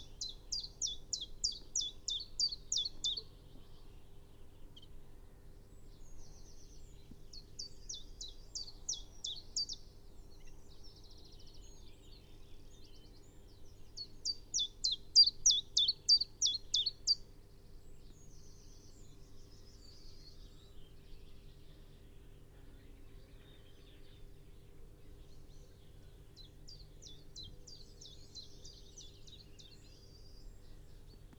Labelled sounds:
Common Chiffchaff (Phylloscopus collybita)
- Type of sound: song
- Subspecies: collybita
- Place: Ryedale District (near West Lutton), North Yorkshire, England, United Kingdom
- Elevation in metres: 120
- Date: 2023-05-17 07:50